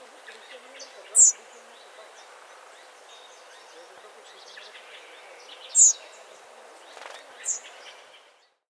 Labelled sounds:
Black-capped Tanager (Stilpnia heinei)
- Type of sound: call
- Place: Ibagué, Tolima, Colombia
- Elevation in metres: 2200
- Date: 2020-07-23 10:00